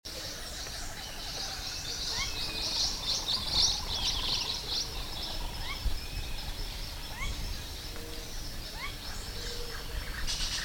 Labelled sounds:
Spectacled Parrotlet (Forpus conspicillatus)
- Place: Vereda Los Bohíos, Hacienda Tintiná, Cuenca río Tapias, Guadual y borde de cañada, Colombia
- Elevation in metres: 830
- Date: 2002-03-05